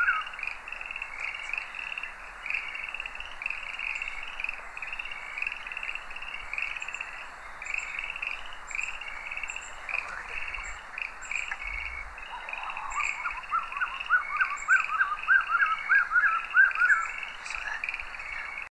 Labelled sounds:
Lyre-tailed Nightjar (Uropsalis lyra)
- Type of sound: song